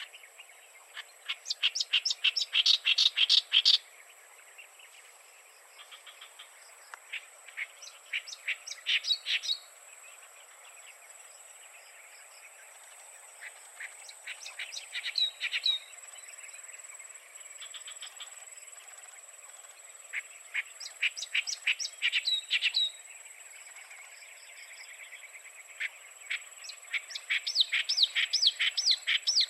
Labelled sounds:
Clamorous Reed Warbler (Acrocephalus stentoreus)
- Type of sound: song
- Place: Bislig Airport, Philippines
- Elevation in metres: 10
- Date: 2016-05-28 16:30